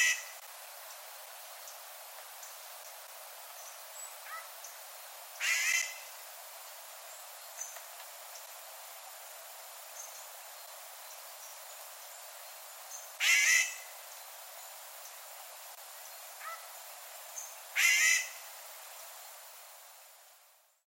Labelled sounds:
Mexican Cacique (Cassiculus melanicterus)
- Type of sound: call